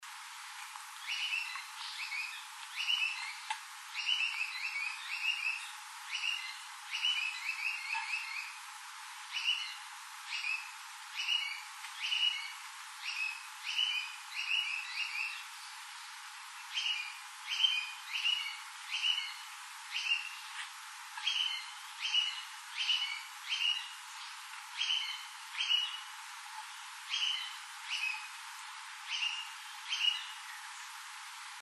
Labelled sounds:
Olivaceous Woodcreeper (Sittasomus griseicapillus)
- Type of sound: song
- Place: Serra do Bode, Estação Ecológica de Murici, Flexeiras, State of Alagoas, Brazil
- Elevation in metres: 440
- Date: 2010-09-06 16:00